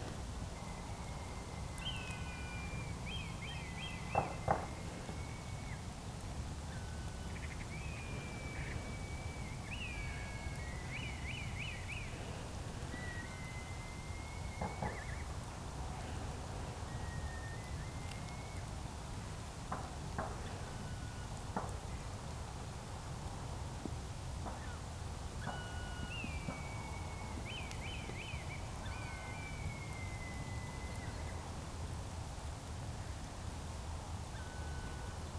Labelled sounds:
Red Kite (Milvus milvus)